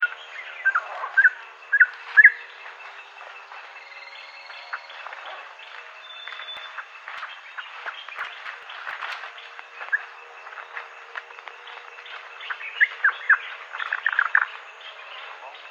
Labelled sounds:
Western Nicator (Nicator chloris)
- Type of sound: song
- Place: Antwikwaa, Ghana
- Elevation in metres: 150
- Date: 2012-03-11 8:06